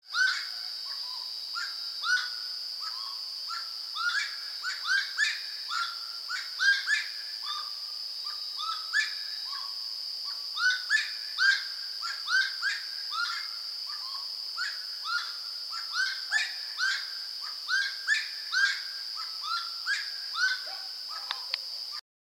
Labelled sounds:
Slaty-breasted Wood Rail (Aramides saracura)
- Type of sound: song
- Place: Belo Oriente, Minas Gerais, Brazil
- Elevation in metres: 260
- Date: 2013-07-15 17:00